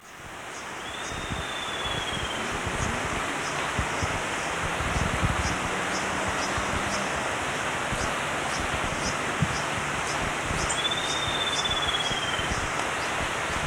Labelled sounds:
Slaty-crowned Antpitta (Grallaricula nana)
- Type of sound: song
- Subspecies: olivascens
- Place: Colonia Tovar area, Aragua, Venezuela
- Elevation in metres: 1800
- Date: 1996-06-30 18:00
- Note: ID certainty 100%. (Archiv. tape 45 side A track 28 seq. A)